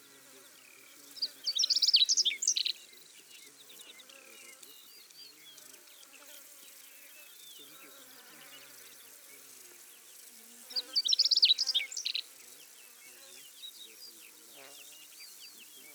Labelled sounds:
Chestnut-eared Bunting (Emberiza fucata)
- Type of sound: song
- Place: Torma Lake, Buryatia, Russian Federation
- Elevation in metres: 550
- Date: 2019-06-24 10:30